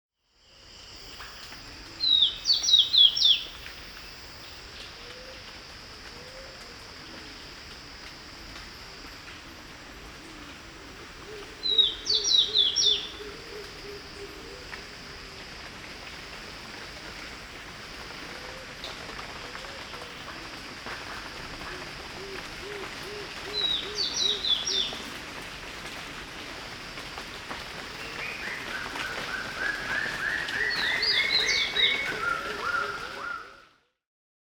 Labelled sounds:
Yellow-bellied Longbill (Toxorhamphus novaeguineae)
- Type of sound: song
- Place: near Malagufuk, Klasow Valley, Sorong, Papua Barat, Indonesia
- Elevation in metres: 100
- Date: 2019-08-27 08:00